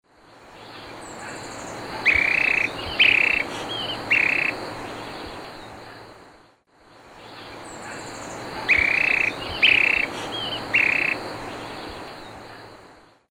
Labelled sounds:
Yellow Tyrannulet (Capsiempis flaveola)
- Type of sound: song
- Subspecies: magnirostris
- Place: Pichincha: Mindo area, Ecuador
- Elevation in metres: 1400
- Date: 1998-08-29